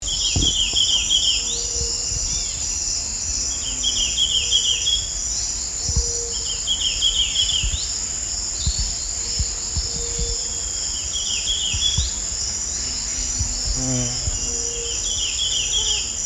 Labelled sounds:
Lemon-chested Greenlet (Hylophilus thoracicus)
- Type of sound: song
- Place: Heath River Wildlife Center, Rio Heath, Dpto. La Paz, Bolivia
- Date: 2009-08-03 06:26